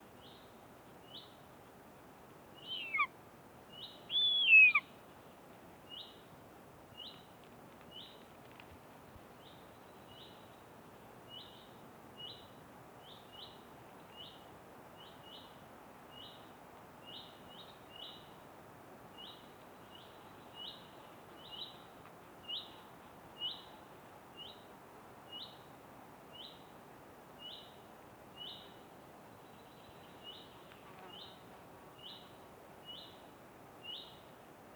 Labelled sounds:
Northern Goshawk (Accipiter gentilis)
- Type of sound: call, hatchling or nestling
- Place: Northumberland, England, United Kingdom
- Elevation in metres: 200
- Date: 1990-06-21 15:00